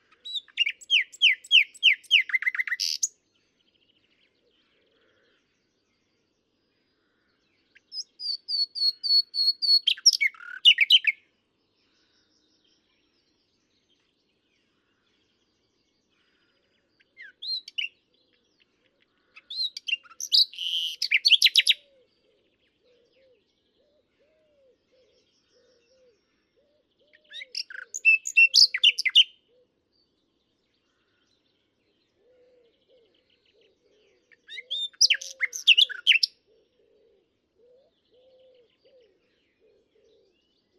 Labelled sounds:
Common Nightingale (Luscinia megarhynchos)
- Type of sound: song